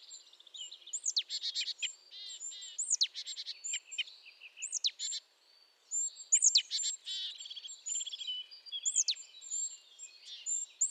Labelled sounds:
Red Crossbill (Loxia curvirostra)